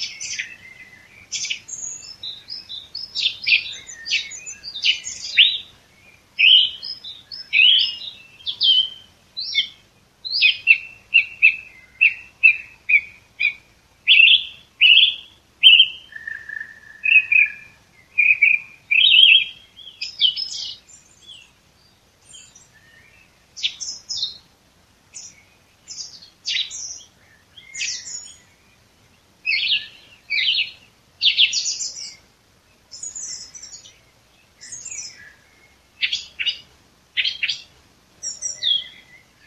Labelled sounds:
Song Thrush (Turdus philomelos)